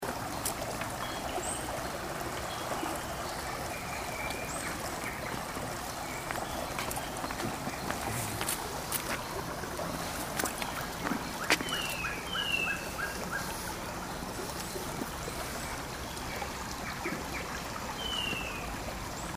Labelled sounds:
Ferruginous Pygmy Owl (Glaucidium brasilianum)
- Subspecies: cactorum
- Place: Comala, Comala, Colima, Mexico
- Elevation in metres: 650
- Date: 2022-03-21 09:00